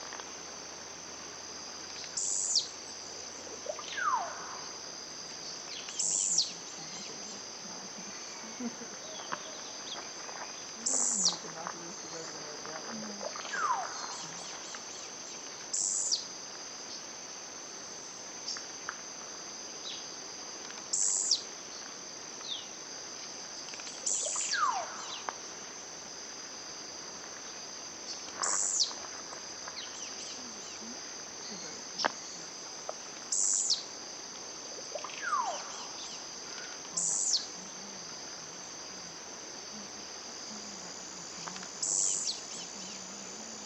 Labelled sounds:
Blue-black Grassquit (Volatinia jacarina)
- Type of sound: song
- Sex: male
- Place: Wildsumaco, 5km NW Guagua Sumaco, Napo, Ecuador
- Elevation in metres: 1200
- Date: 2013-07-06 08:00
- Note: An immature male singing from roadside bushes in secondary habitat with pastures